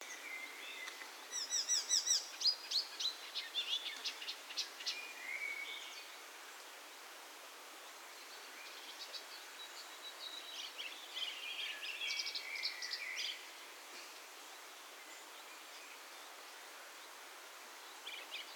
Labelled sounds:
Icterine Warbler (Hippolais icterina)
- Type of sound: song
- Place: Gemeinde Schlins (near Schlins), Feldkirch, Vorarlberg, Austria
- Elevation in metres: 500
- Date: 2015-05-24
- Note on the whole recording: in the canopy of trees (e.g. birch) in a garden habitat, migrating bird (not resident in this area), ZOOM H2 44,1kHz 16bit, Audacity: Highpass Filter 1000Hz 6db + 300Hz 48db